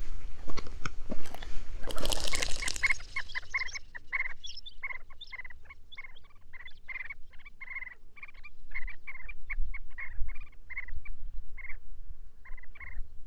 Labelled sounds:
Pallas's Sandgrouse (Syrrhaptes paradoxus)
- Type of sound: flight call
- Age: adult
- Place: Saixan-Ovoo, Dundgovi, Mongolia
- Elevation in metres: 1300
- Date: 2023-05-25 16:08